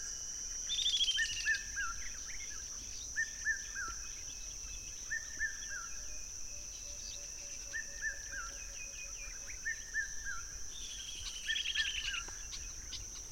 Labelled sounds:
Spectacled Weaver (Ploceus ocularis)
- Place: Nyabushozi (near Village), Kiruhura, Western Region, Uganda
- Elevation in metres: 1300
- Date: 2005-11-17 10:30
- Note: No modification. Thanks to James Bradley for the identification. In wooded savannah within Lake Mburo NP, but no exact coordinates